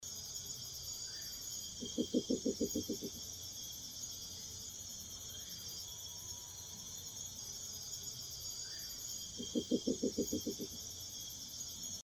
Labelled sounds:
Spectacled Owl (Pulsatrix perspicillata)
- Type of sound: song
- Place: Finca San Jorge, Morelia/Caquetá, Colombia
- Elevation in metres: 240
- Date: 2020-10-03 20:30